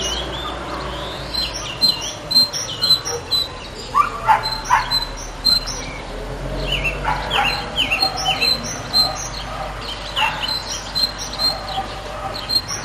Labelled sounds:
Song Thrush (Turdus philomelos)
- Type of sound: song